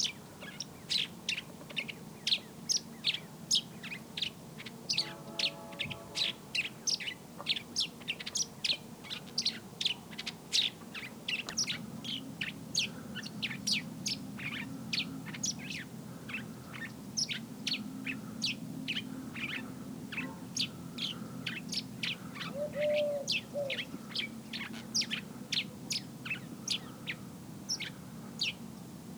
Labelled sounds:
Yellow-throated Sparrow (Gymnoris xanthocollis)